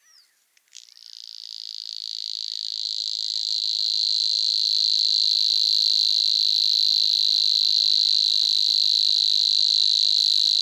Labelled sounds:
Savi's Warbler (Locustella luscinioides)
- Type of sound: song